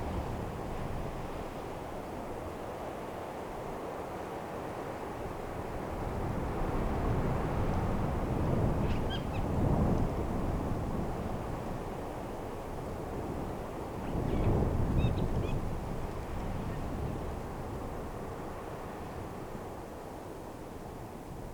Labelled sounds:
Siberian Jay (Perisoreus infaustus)